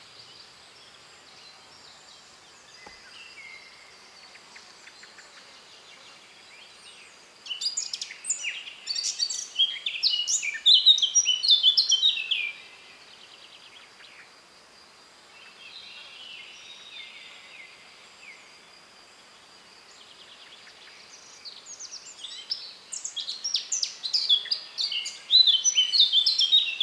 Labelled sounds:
Eurasian Blackcap (Sylvia atricapilla)
- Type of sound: song